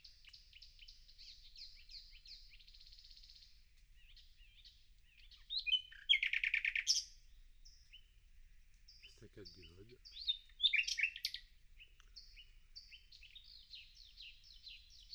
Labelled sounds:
Common Nightingale (Luscinia megarhynchos)
- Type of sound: song